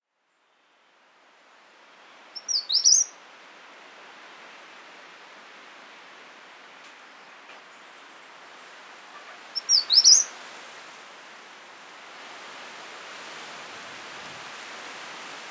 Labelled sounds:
Isthmian Wren (Cantorchilus elutus)
- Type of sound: song
- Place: Hornito, Gualaca, Provincia de Chiriquí, Panama
- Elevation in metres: 1200
- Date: 2020-03-17 08:30